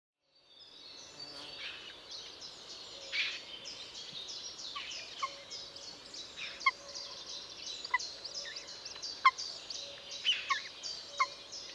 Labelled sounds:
Common Moorhen (Gallinula chloropus)
- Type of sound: call
- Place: Bornem, Antwerpen, Vlaanderen, Belgium
- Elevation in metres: 0
- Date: 2020-05-26 08:15